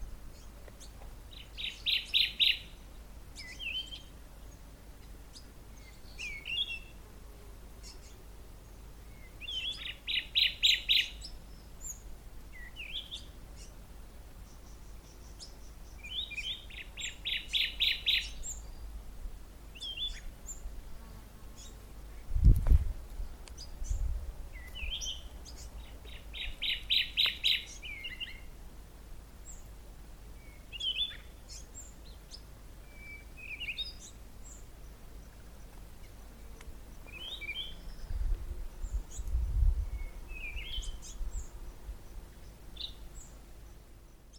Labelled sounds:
Cape Robin-Chat (Cossypha caffra)
- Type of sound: song